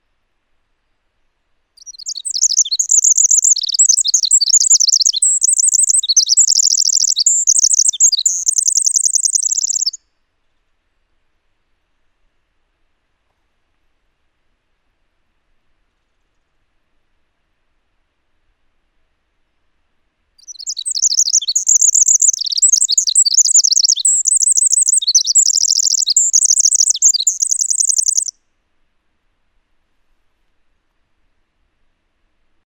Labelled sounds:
Pacific Wren (Troglodytes pacificus)
- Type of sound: song